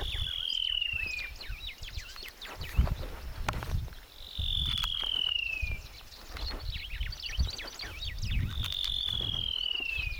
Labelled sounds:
African Rock Pipit (Anthus crenatus)
- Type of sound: song